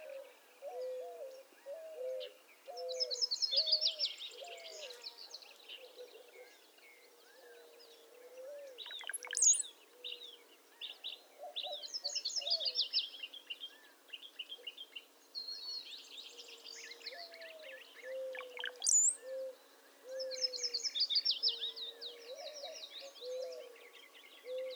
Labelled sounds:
Brown-headed Cowbird (Molothrus ater)